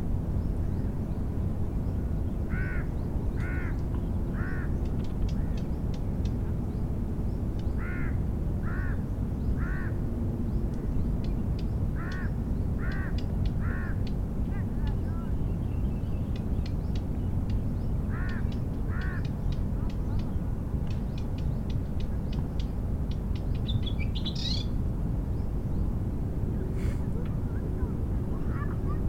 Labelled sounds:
Sykes's Warbler (Iduna rama)